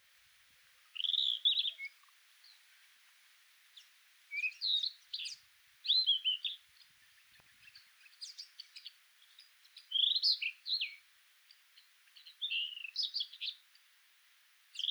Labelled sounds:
Rufous-tailed Scrub Robin (Cercotrichas galactotes)
- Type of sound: song